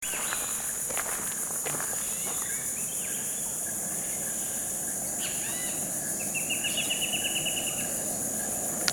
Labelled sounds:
Dusky Antbird (Cercomacroides tyrannina)
- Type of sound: song
- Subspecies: crepera
- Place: Lancetilla Botanical Gardens (Tela), Honduras
- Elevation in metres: 30
- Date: 2016-07-14 09:00